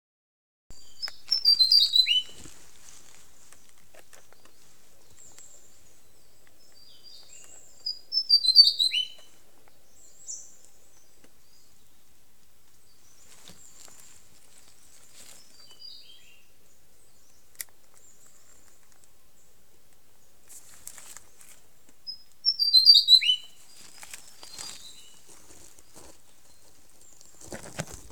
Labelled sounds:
Javan Tesia (Tesia superciliaris)
- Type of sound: song
- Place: Gunung Papandayan, Garut, West Java, Indonesia
- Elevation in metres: 2262
- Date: 2013-10-26 13:17